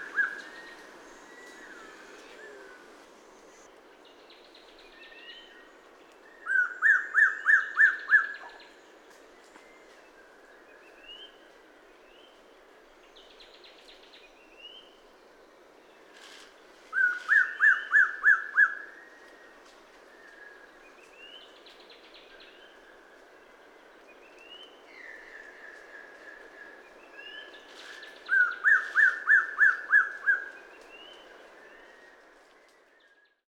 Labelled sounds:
Coquerel's Coua (Coua coquereli)
- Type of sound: song